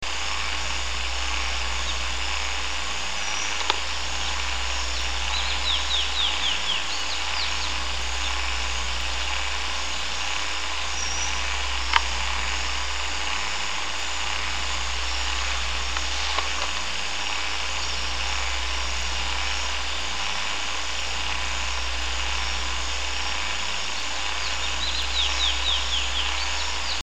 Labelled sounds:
Chestnut-bellied Seed Finch (Sporophila angolensis)
- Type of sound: song
- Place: Mata de Aldeia, Camaragibe, Pernambuco, Brazil
- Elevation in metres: 80
- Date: 2004-09-26 9:00